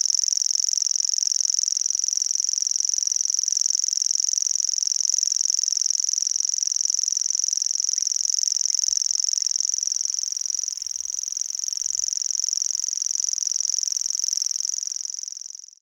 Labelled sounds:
Common Grasshopper Warbler (Locustella naevia)
- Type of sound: song